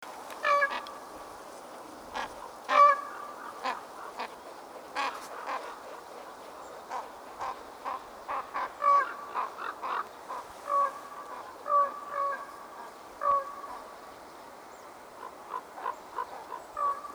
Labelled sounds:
Northern Raven (Corvus corax)
- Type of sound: courtship of pair, flight call
- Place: Dzwonowo Fish Pounds, Western Pomerania, Poland
- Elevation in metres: 40
- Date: 2018-03-13 07:30